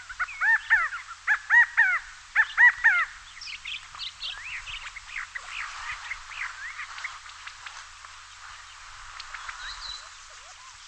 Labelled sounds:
California Quail (Callipepla californica)